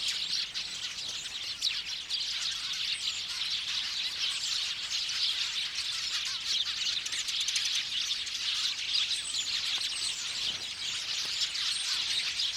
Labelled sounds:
Eurasian Tree Sparrow (Passer montanus)